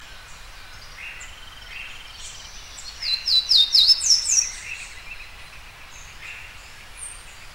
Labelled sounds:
Golden-crowned Warbler (Basileuterus culicivorus)
- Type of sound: song
- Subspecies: azarae
- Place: Intervales National Park, Sao Paulo, Brazil
- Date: 2004-08-05 07:00
- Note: ID certainty 100%. (Archiv. tape 330 side B track 19 seq. A)